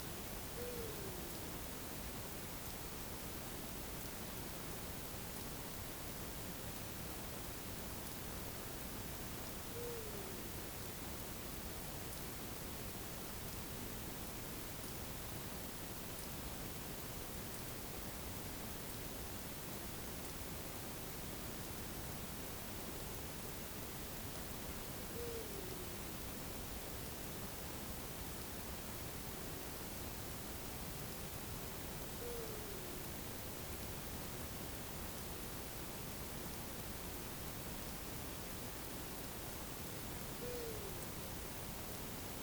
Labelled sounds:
Long-eared Owl (Asio otus)
- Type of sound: song